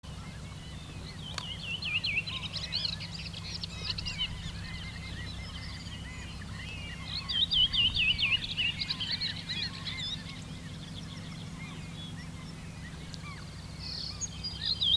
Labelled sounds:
Redwing (Turdus iliacus)
- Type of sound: song
- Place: Zapolyarnyy rayon, Nenetskiy, Russian Federation
- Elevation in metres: 0
- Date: 2017-06-22 23:30